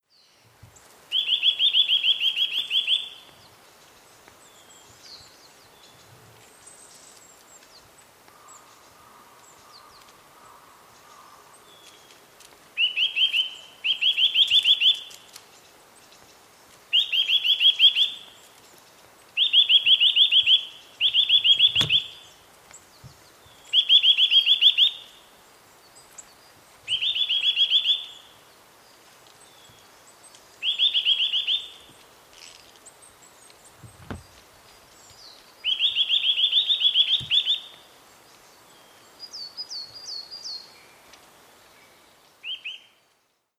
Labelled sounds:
Eurasian Nuthatch (Sitta europaea)
- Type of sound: song
- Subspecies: hondoensis
- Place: Yachi-no-mori, Karuizawa, Nagano Prefecture, Japan
- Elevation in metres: 1000
- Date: 2018-03-18 09:30